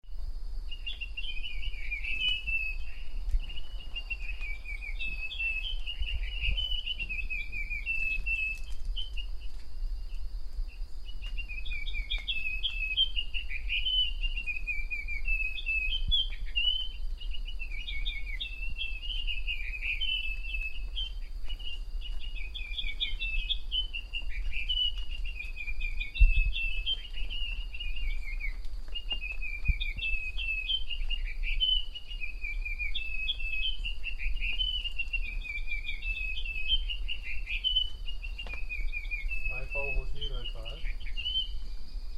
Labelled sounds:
Russet-crowned Warbler (Myiothlypis coronata)
- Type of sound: song
- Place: Molleturo, Azuay, Ecuador
- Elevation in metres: 2200
- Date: 2006-10-24 9:30